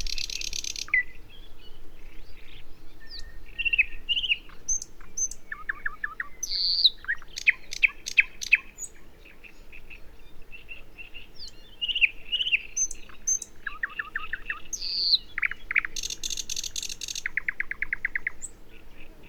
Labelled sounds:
Thrush Nightingale (Luscinia luscinia)
- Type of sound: song